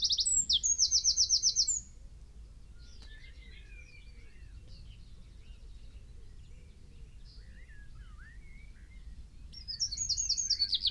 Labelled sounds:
Common Blackbird (Turdus merula)